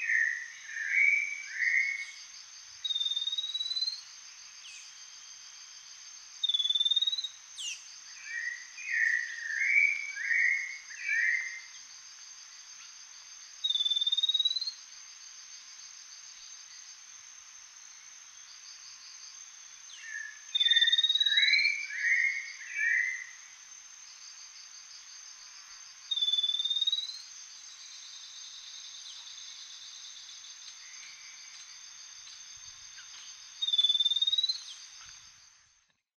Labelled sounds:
Chestnut-crowned Becard (Pachyramphus castaneus)